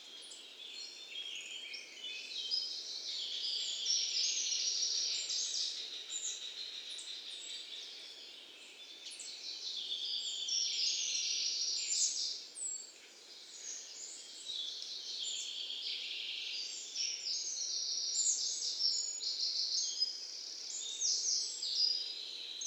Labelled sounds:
Spotted Flycatcher (Muscicapa striata)